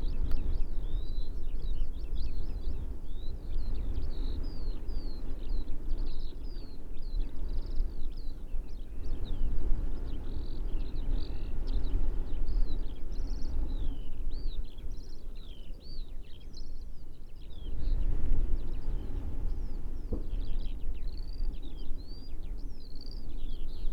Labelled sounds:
Eurasian Skylark (Alauda arvensis)
- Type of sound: song